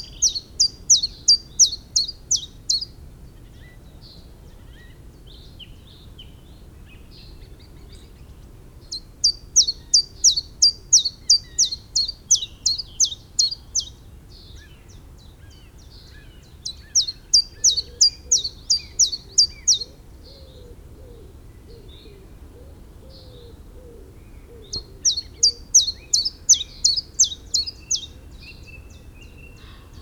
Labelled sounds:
Common Chiffchaff (Phylloscopus collybita)
- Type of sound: song